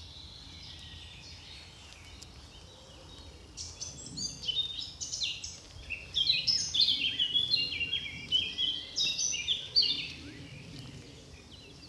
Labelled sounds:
Eurasian Blackcap (Sylvia atricapilla)